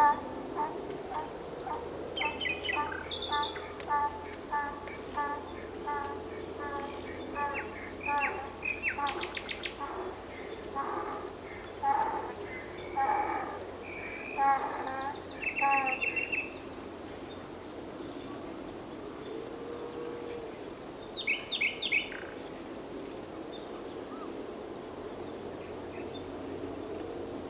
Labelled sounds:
Common Nightingale (Luscinia megarhynchos)
- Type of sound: song